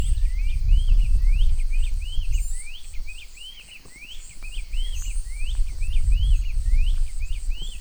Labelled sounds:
Cinnamon Tanager (Schistochlamys ruficapillus)
- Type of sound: song
- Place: Rio Bonito de Baixo - Nova Friburgo - RJ, Brazil
- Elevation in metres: 850
- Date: 2019-08-19 09:30
- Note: Second growth montane forest